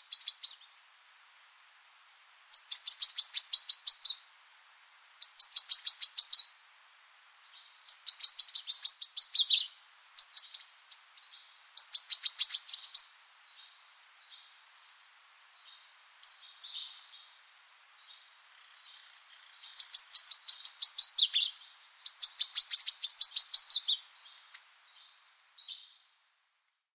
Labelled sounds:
Ashy Flycatcher (Muscicapa caerulescens)
- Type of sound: song